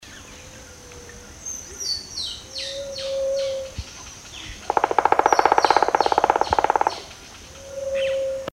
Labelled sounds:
Green-and-rufous Kingfisher (Chloroceryle inda)
- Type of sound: song
- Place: Finca La Pradera, Parroquia Remolinos, Municipio Puerto Lopez, Meta, Colombia
- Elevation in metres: 400
- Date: 2000-04-17 06:25